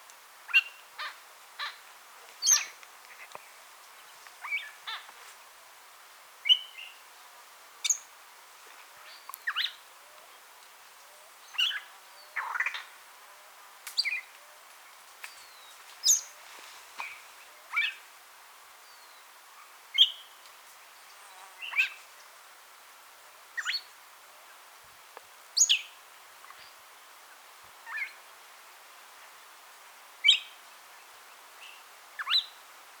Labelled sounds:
Pearly-eyed Thrasher (Margarops fuscatus)
- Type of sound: song
- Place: Bosque Estatal De Guánica, Puerto Rico
- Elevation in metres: 160
- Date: 2016-11-10 11:00
- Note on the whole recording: Bird perched on a telephone pole singing